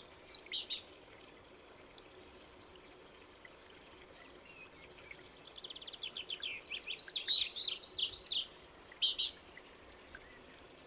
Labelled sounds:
European Pied Flycatcher (Ficedula hypoleuca)
- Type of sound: song